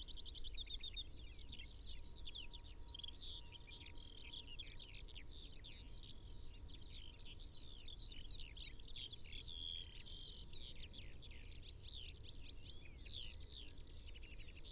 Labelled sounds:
Eurasian Skylark (Alauda arvensis)
- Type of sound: song